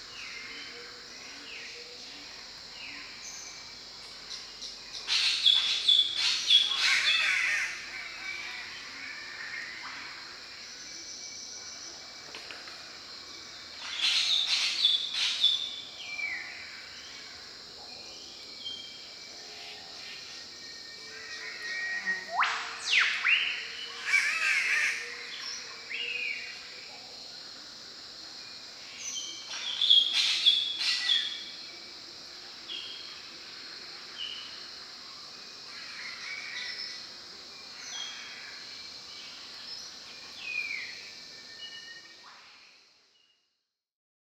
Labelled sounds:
Tooth-billed Bowerbird (Scenopoeetes dentirostris)